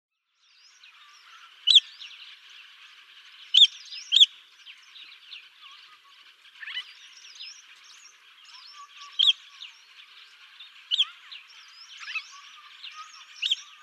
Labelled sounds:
Slender-billed Starling (Onychognathus tenuirostris)
- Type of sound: song
- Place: Aliyu Amba area, Ethiopia
- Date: 2015-12-04 7:30